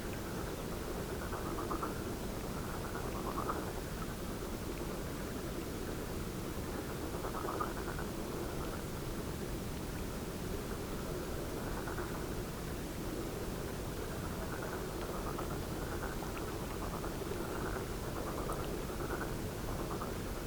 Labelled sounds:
Eurasian Wigeon (Mareca penelope)
- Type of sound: call